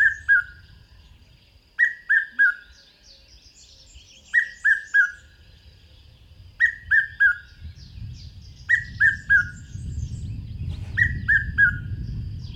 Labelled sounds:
Red-chested Cuckoo (Cuculus solitarius)